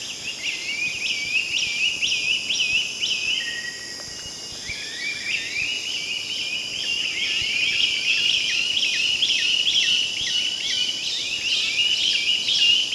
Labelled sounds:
Dusky Broadbill (Corydon sumatranus)
- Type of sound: call
- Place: Pasoh Forest Reserve, Negeri Sembilan, Malaysia
- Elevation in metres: 90
- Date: 1984-08-08 09:00
- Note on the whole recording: More than 12 birds chasing each other in treetops in primary forest